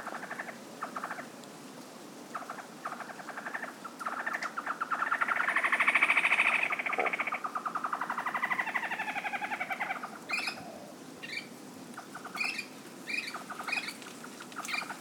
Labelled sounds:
Black-headed Trogon (Trogon melanocephalus)
- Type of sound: call